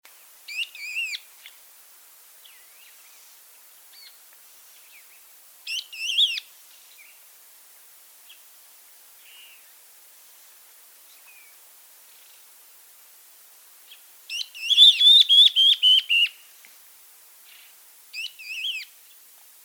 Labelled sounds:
Stripe-backed Antbird (Myrmorchilus strigilatus)
- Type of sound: song
- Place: Agua Blanca, Santa Cruz, Bolivia
- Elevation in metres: 500
- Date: 2001-09-25 07:00
- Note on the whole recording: Response to playback by a pair, female about 1m up, male lower, in low-shrub chaco with thick, spiny bromeliad understory. Overcast and remarkably cool weather. White on scapulars exposed. When seen, the male approached and perched mostly upright with head sky-pointing and tail down